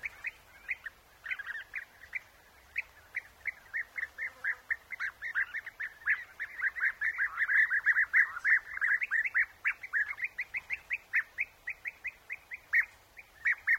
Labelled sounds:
European Bee-eater (Merops apiaster)